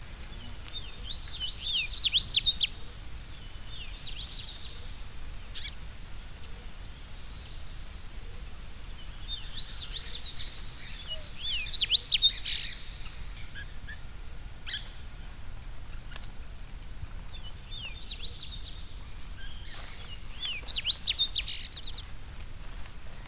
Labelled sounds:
Yellow-bellied Seedeater (Sporophila nigricollis)
- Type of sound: song
- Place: Carajás, Aguas Claras area, Pará, Brazil
- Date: 2005-01-20 15:30
- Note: ID certainty 100%. (Archiv. tape 356 side B track 33 seq. B)